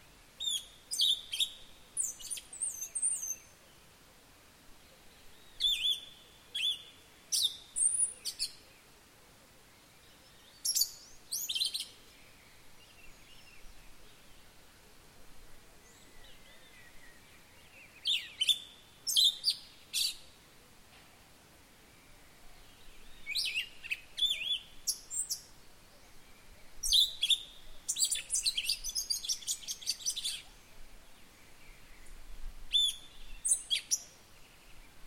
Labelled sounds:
Yellow-legged Thrush (Turdus flavipes)
- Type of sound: song
- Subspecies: flavipes
- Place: Rio Bonito de Baixo - Nova Friburgo - RJ, Brazil
- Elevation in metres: 850
- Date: 2016-09-16 16:30
- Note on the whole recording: Second-growth montane forest edge, rural area. Bird perched on a tree 5 meters above